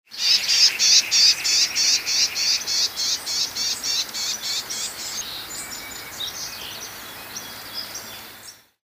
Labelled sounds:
Bell's Vireo (Vireo bellii)
- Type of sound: call
- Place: Dairymart Ponds, San Diego County, California, United States
- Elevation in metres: 10
- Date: 2015-04-06 09:41